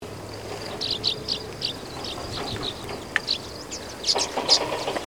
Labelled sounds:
Yemen Serin (Crithagra menachensis)
- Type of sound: call
- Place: Dhofar, Tawi Atayr, Oman
- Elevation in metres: 600
- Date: 2018-11-15 16:00